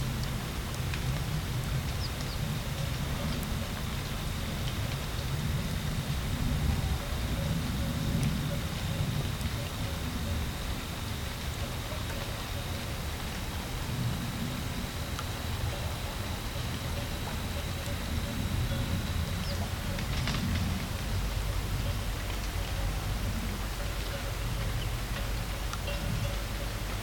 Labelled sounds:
Western Yellow Wagtail (Motacilla flava)
- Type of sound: nocturnal flight call
- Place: Sare, Pyrénées-Atlantiques, Nouvelle-Aquitaine, France
- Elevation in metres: 440
- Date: 2021-09-22 04:22
- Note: With a "Tup" call of Ortolan Bunting at the end